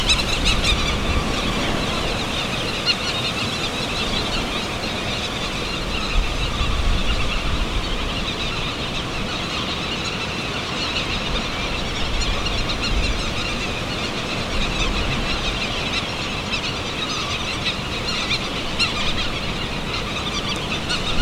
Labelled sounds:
Providence Petrel (Pterodroma solandri)
- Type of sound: flight call
- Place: Little Island, Lord Howe Island, New South Wales, Australia
- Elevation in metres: 5
- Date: 2016-06-03 16:30
- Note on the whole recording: Around 1500 hrs, Providence Petrel returns from fishing grounds to nesting sites. Below the cliffs of Mt. Gower lies Little Island [not quite an island but a haystack attached to the shore] where the birds stage in an unending gyre of silhouette and sound before attending their burrows higher up. Non-breeding individuals practice nuptial flight and apparently make up the preponderance of sound heard in this cut